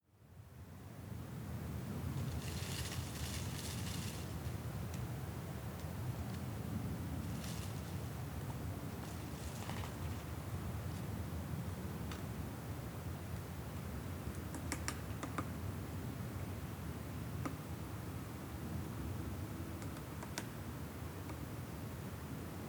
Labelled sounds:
Great Spotted Woodpecker (Dendrocopos major)
- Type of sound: foraging sound
- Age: adult
- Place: Naturpark Stromberg-Heuchelberg, Baden-Württemberg, Germany
- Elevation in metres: 280
- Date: 2019-12-28 14:59
- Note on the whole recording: Great Spotted Woodpecker plucking hornbeam seeds, flying back to one of three 'anvils', and breaking the seeds up. Faint call at 1:50. High Pass Filter 75 Hz 48 dB